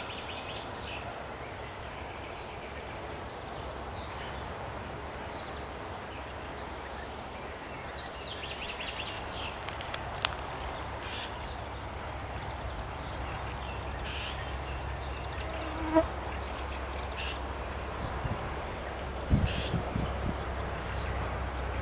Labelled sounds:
Common Chaffinch (Fringilla coelebs)